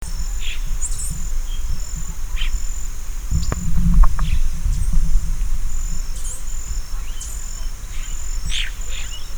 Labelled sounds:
Swallow Tanager (Tersina viridis)
- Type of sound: call
- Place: Ramal Seringal Cachoeira, Xapuri, Acre, Brazil
- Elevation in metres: 260
- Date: 2013-06-23 07:00